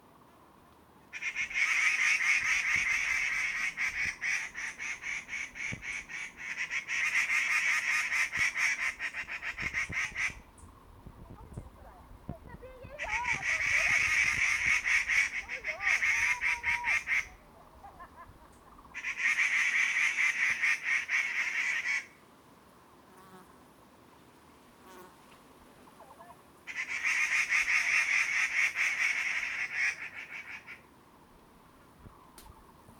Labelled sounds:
Grey Treepie (Dendrocitta formosae)
- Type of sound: call
- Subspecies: formosae
- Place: Taiwan, 新北市
- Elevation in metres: 400
- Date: 2020-02-29 12:03
- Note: Typical laughing call of at least 4 individuals